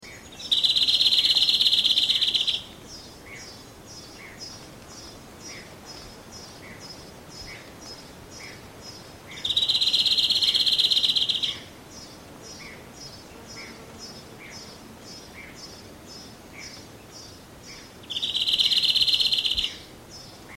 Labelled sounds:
Scalloped Antbird (Myrmoderus ruficauda)
- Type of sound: song
- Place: Fazenda Bananeiras, Alagoas, Brazil
- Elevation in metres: 500
- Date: 2005-10-13 9:30